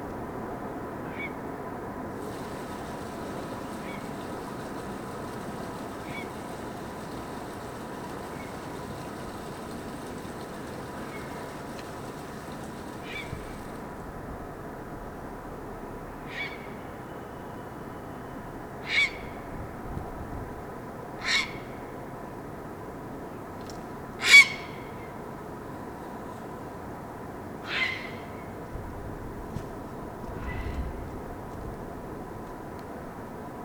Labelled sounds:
Grey Heron (Ardea cinerea)
- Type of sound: nocturnal flight call
- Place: Auburn Road Gardens, Ireland
- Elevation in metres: 50
- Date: 2022-12-08 16:55